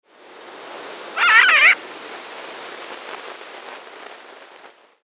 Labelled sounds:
Red-and-green Macaw (Ara chloropterus)
- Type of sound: call
- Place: Guimaraes, Velho da Novia, MG, Brazil
- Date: 1992-09-01